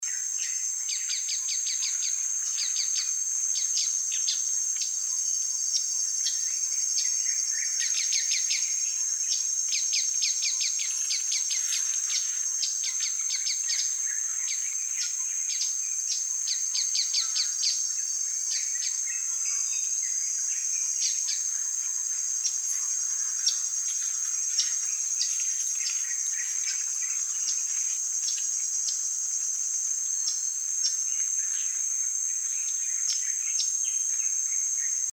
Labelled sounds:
Black-faced Prinia (Prinia melanops)
- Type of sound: call
- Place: Mubwindi trail, Ruhija, Bwindi Impenetrable Forest, Uganda
- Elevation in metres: 2200
- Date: 2015-02-27 15:35
- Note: Two individuals vocalizing in dense undergrowth. Habitat: primary montane forest